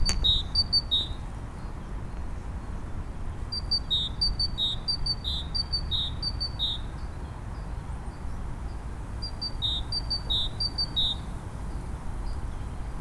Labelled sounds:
Great Tit (Parus major)
- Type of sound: song
- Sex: male
- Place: Simferopol, Ukraine
- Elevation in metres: 260
- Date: 2019-04-15 10:00